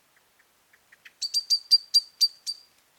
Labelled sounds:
Common Blackbird (Turdus merula)
- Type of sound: call
- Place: Fay-aux-Loges, Loiret, Centre-Val de Loire, France
- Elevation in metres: 110
- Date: 2019-07-19 05:50